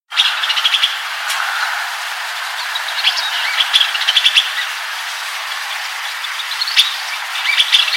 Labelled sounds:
Western Kingbird (Tyrannus verticalis)
- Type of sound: call
- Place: Ahakhav Tribal Preserve, Parker, La Paz County, Arizona, United States
- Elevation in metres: 110
- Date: 2015-07-06 05:00